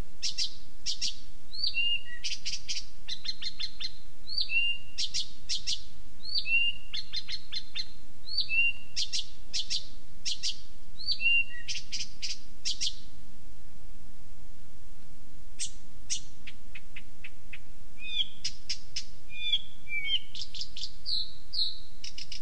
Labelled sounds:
Blyth's Reed Warbler (Acrocephalus dumetorum)
- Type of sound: song